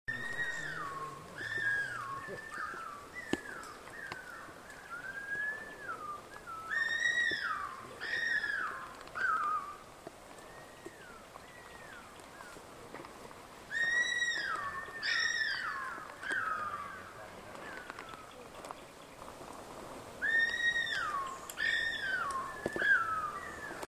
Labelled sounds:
Cuckoo Roller (Leptosomus discolor)
- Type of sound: flight call
- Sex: male
- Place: Zombitse-Vohibasia National Park, Madagascar
- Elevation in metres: 800
- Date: 2013-11-16 11:00
- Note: Very vocal in this forest, a constant background sound